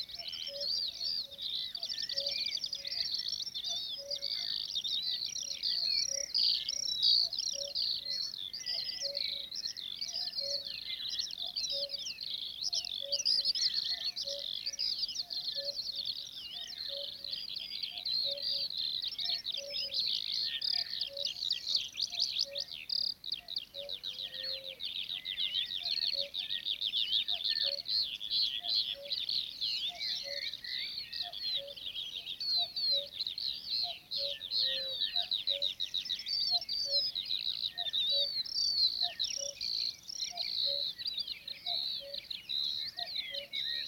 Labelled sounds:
Eurasian Skylark (Alauda arvensis)
- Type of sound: song